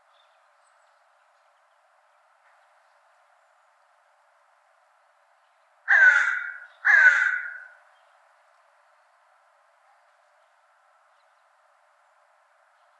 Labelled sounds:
Carrion Crow (Corvus corone)
- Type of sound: call